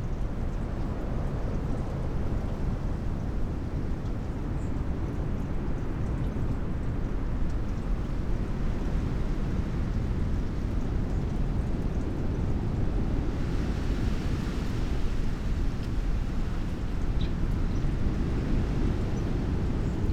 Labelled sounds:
Eurasian Tree Sparrow (Passer montanus)